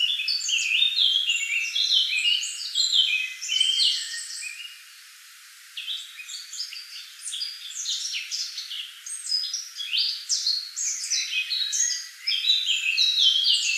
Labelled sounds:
Eurasian Blackcap (Sylvia atricapilla)
- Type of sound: song